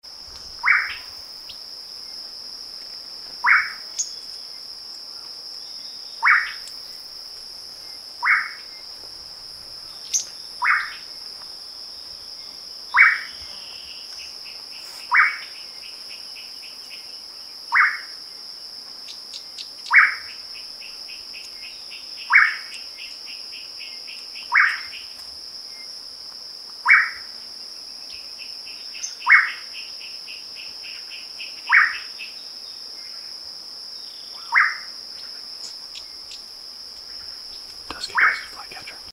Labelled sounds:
Yellow-breasted Boubou (Laniarius atroflavus)
- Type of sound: duet, song
- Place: Cameroon Lake Awing, Bamenda Highlands, Cameroon
- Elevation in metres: 1300
- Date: 2012-04-06